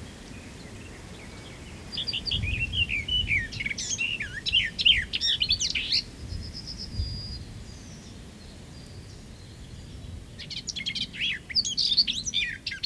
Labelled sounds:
Garden Warbler (Sylvia borin)
- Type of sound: song